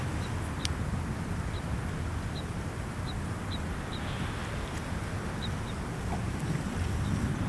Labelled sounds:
Red Crossbill (Loxia curvirostra)
- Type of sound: flight call
- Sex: male
- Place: Great Britain (near North Queensferry), Fife, Scotland, United Kingdom
- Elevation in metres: 60
- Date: 2020-11-01 09:25
- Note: Sounded quite low pitched for Red Crossbill